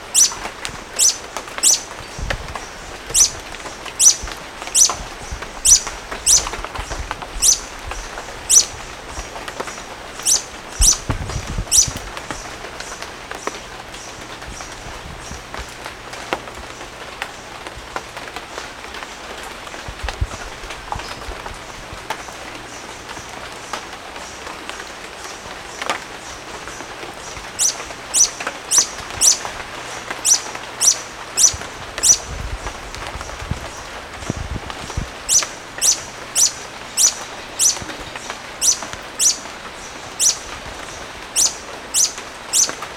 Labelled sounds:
Long-billed Hermit (Phaethornis longirostris)